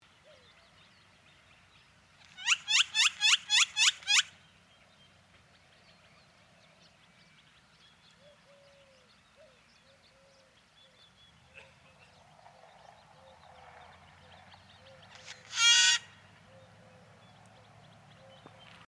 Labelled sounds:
Great-tailed Grackle (Quiscalus mexicanus)
- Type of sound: song
- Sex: male
- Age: adult
- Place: Martinez Lake, Yuma County, Arizona, United States
- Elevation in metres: 60
- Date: 2020-03-15 07:00
- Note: About 10m away in open parking area with scattered trees near a lake